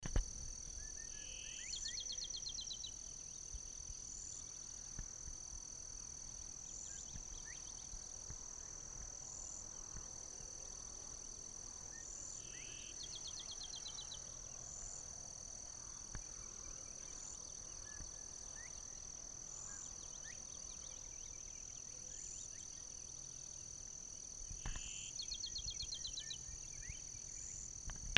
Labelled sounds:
Bachman's Sparrow (Peucaea aestivalis)
- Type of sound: song
- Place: Glenmore BBS Route Stop 02, Clinch County, Georgia, United States
- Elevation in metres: 60
- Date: 2016-06-22 06:00